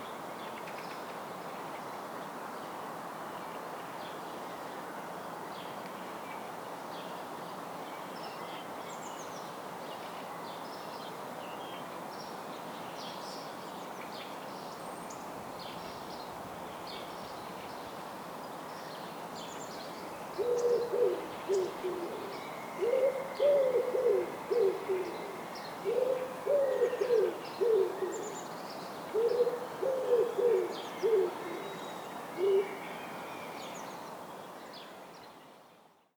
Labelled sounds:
Common Wood Pigeon (Columba palumbus)
- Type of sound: song